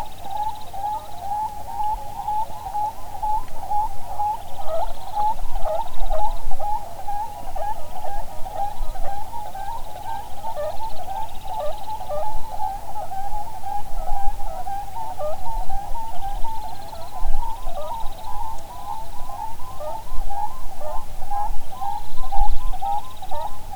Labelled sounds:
Grey-breasted Seedsnipe (Thinocorus orbignyianus)
- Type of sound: song